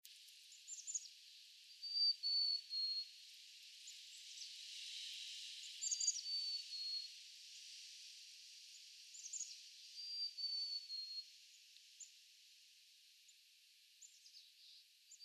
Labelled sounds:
Mountain Chickadee (Poecile gambeli)
- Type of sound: call, song
- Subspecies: gambeli
- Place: Bald Mountain, Uinta Mountains, Summit County, Utah, United States
- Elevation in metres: 3200
- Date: 2018-06-15 16:37